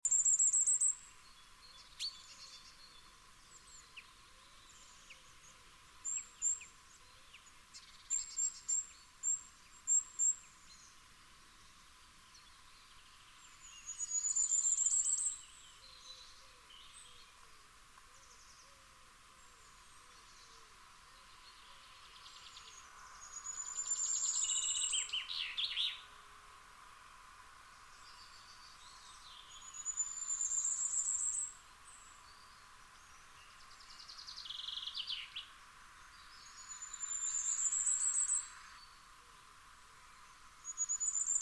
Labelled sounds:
Common Firecrest (Regulus ignicapilla)
- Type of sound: song
- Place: Vänersborg, Västergötland, Sweden
- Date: 2004-04-25